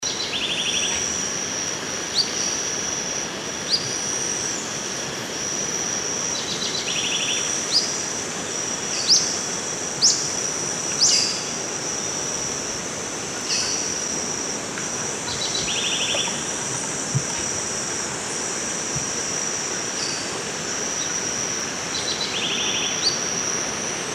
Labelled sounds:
Olive-faced Flatbill (Tolmomyias viridiceps)
- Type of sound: song
- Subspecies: viridiceps
- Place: Napo: 4 km S Guamaní, Ecuador
- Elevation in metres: 1000
- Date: 1996-08-27 10:00